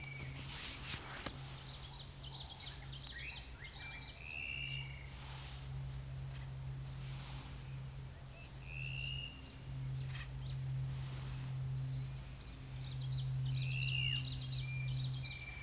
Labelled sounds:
Striped Kingfisher (Halcyon chelicuti)
- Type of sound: call
- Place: Lusaka, Lusaka Province, Zambia
- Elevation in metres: 1200
- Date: 2019-08-17 06:32